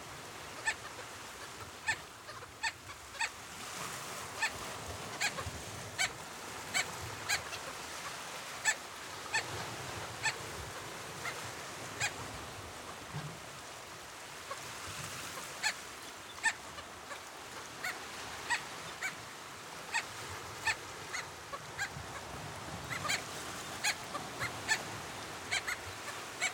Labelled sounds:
Bridled Tern (Onychoprion anaethetus)
- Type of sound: call